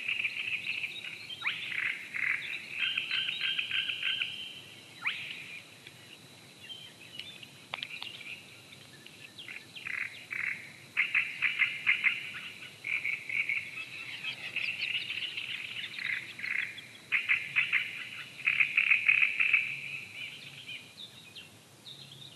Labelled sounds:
Great Reed Warbler (Acrocephalus arundinaceus)
- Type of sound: song